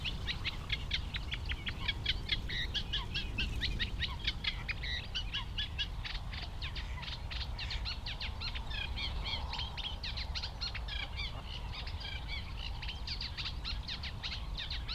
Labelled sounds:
Eurasian Reed Warbler (Acrocephalus scirpaceus)
- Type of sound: song
- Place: Mendip District, (near Westhay), Somerset, England, United Kingdom
- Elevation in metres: 0
- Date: 2019-04-26 14:40